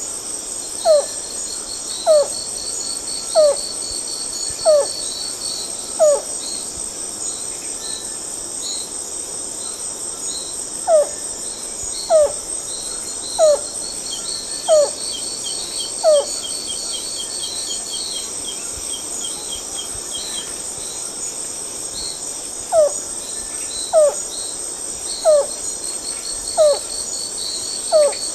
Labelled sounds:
Amazonian Antpitta (Hylopezus berlepschi)
- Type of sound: song